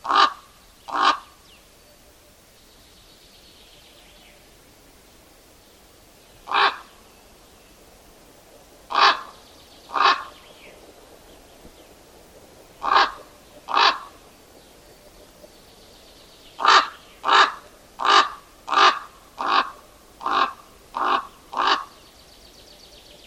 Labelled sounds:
Northern Raven (Corvus corax)
- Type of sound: call